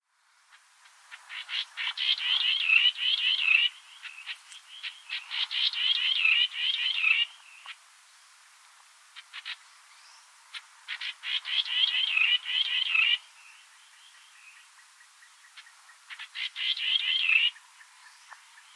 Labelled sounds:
Cape Batis (Batis capensis)
- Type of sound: call
- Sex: male
- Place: Sibuya Private Reserve, Port Alfred, Western District, Eastern Cape, South Africa
- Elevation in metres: 40
- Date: 2017-06-25 12:35
- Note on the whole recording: Hopping around in low bush and calling